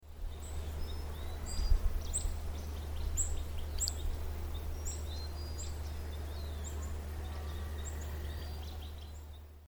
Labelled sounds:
Southern Citril (Crithagra hyposticta)
- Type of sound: flight call
- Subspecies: hyposticta
- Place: Zomba plateau, Malawi
- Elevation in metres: 1650
- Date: 2010-03-28 15:00